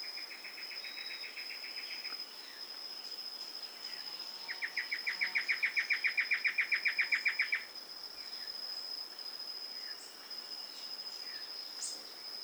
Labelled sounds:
Black-hooded Antwren (Formicivora erythronotos)
- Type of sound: song